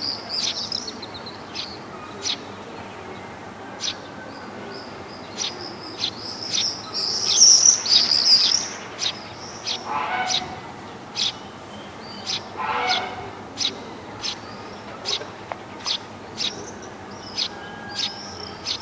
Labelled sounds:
Common Swift (Apus apus)
- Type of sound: flight call